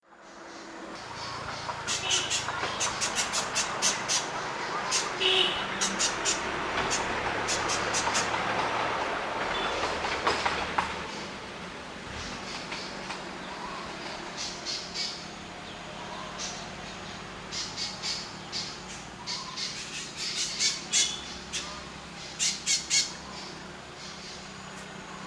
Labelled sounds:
Indonesian Honeyeater (Lichmera limbata)
- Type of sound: call
- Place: Pandawai, Kabupaten Sumba Timur, Nusa Tenggara Timur, Indonesia
- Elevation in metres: 50
- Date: 2016-04-20 16:00